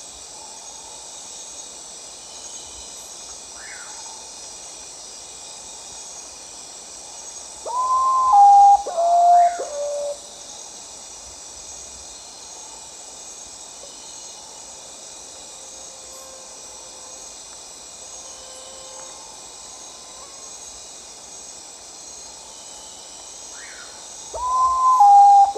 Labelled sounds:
Common Potoo (Nyctibius griseus)
- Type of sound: song